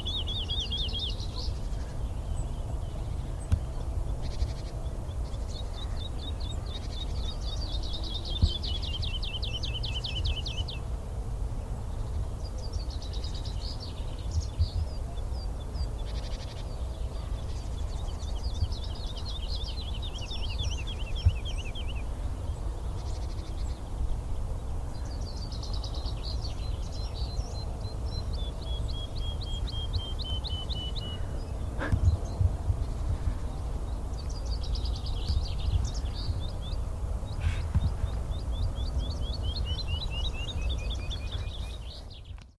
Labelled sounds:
Woodlark (Lullula arborea)
- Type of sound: song